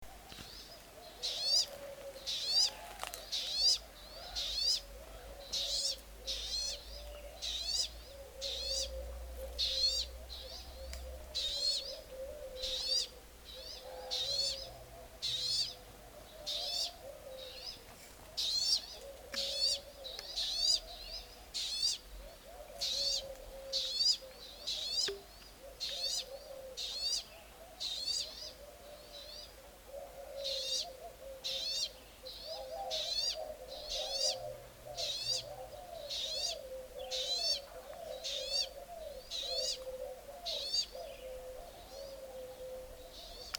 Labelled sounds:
Nile Valley Sunbird (Hedydipna metallica)
- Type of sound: song
- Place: Mudayy, Dhofar Governorate, Oman
- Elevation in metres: 550
- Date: 2016-04-04 00:30